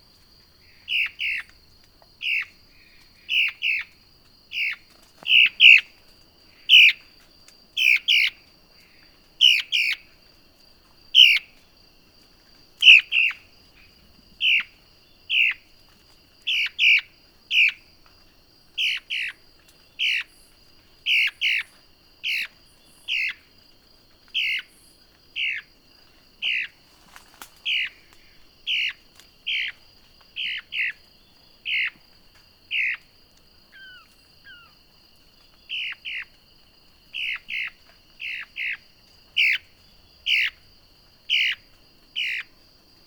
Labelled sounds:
Parker's Antbird (Cercomacroides parkeri)
- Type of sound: call